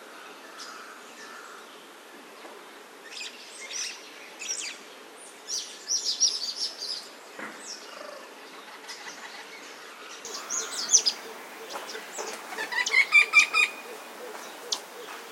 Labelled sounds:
Red-throated Wryneck (Jynx ruficollis)
- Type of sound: song